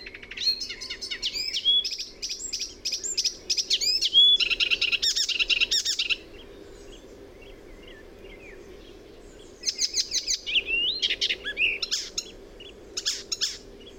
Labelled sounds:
Icterine Warbler (Hippolais icterina)
- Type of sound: song